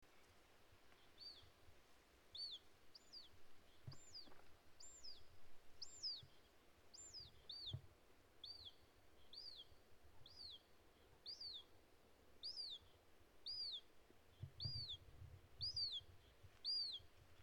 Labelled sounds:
Western Marsh Harrier (Circus aeruginosus)
- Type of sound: begging call
- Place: Kvismaren Fagelstation, Sweden
- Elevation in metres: 30
- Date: 2015-07-25 13:30